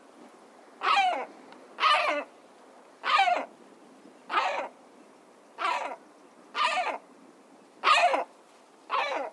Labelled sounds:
Great Black-backed Gull (Larus marinus)
- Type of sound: alarm call, call
- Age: adult
- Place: Île du Loc'h, France
- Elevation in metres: 0
- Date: 2023-05-22 10:30
- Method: in the hand
- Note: nesting adult (population monitoring mission)